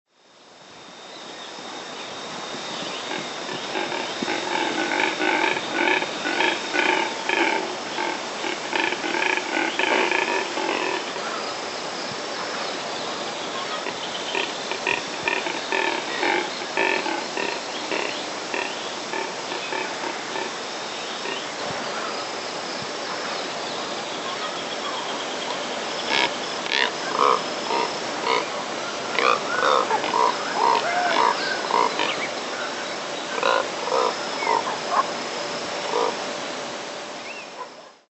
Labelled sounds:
Neotropic Cormorant (Nannopterum brasilianum)
- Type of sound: call
- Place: Colonia Carlos Pellegrini, San Martín, Corrientes, Argentina
- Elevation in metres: 60
- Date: 2003-02-22 19:00